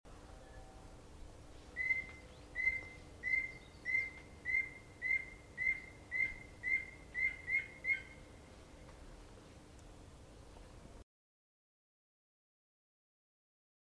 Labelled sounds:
Chestnut-naped Antpitta (Grallaria nuchalis)